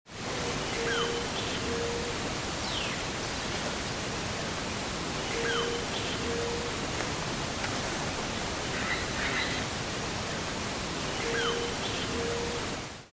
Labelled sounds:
Chestnut-colored Woodpecker (Celeus castaneus)
- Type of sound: call
- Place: Lamanai Outpost Lodge, Belize
- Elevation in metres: 20
- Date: 2011-03-28
- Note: The call is smewhat overshadowed by the dove that decided to sing at the same time; the bird only called once, so that call is looped